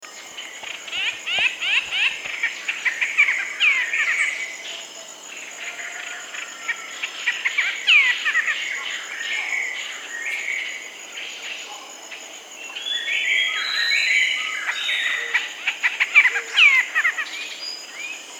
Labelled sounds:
Grey-olive Greenbul (Phyllastrephus cerviniventris)
- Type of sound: song
- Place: Lujeri Tea Estate, Mt Mulanje, Mulanje, Southern Region, Malawi
- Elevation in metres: 700
- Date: 2015-12-11 06:03